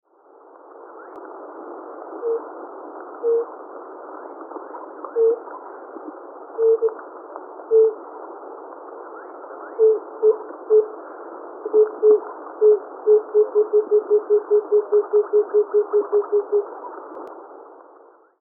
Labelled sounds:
Tambourine Dove (Turtur tympanistria)
- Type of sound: song
- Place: Gwassi Hills, Kenya
- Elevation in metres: 2080
- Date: 2015-10-29 15:15